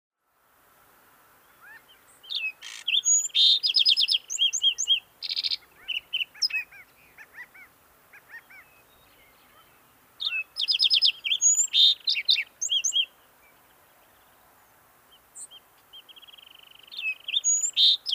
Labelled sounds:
Lark Sparrow (Chondestes grammacus)
- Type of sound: song
- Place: Proctor Valley Rd, San Diego County, California, United States
- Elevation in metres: 170
- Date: 2020-03-26 07:33